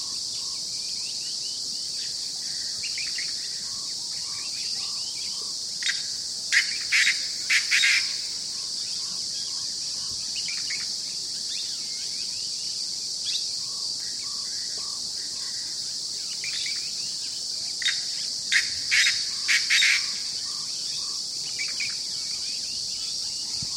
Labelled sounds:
Painted Francolin (Francolinus pictus)
- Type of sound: song